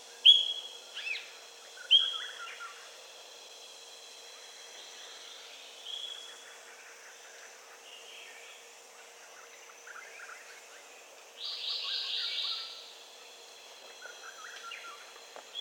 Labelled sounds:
Purple-headed Starling (Hylopsar purpureiceps)
- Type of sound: call